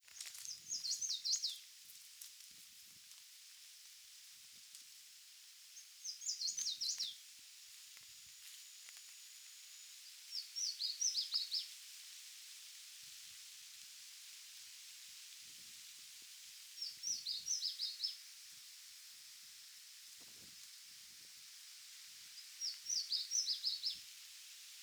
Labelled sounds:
Limestone Leaf Warbler (Phylloscopus calciatilis)
- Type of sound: song
- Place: Chongzuo, Guangxi, China
- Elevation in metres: 160
- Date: 2020-08-14 07:53